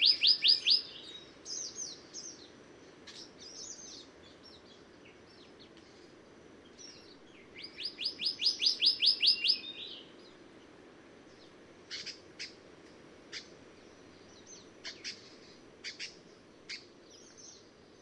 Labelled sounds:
Polynesian Triller (Lalage maculosa)
- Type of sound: song